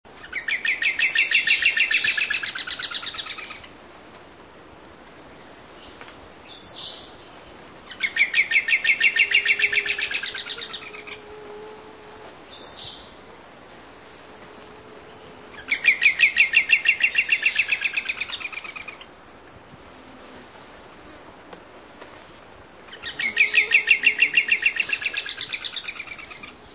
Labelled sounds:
Dusky Antbird (Cercomacroides tyrannina)